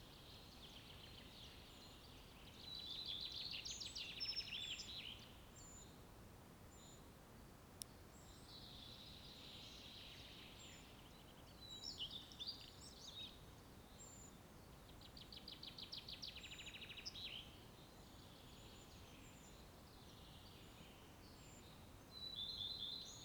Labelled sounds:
Common Redstart (Phoenicurus phoenicurus)
- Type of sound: song